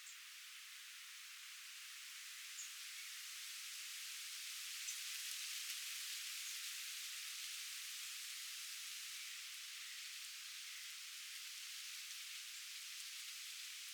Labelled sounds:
Long-tailed Tit (Aegithalos caudatus)
- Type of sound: call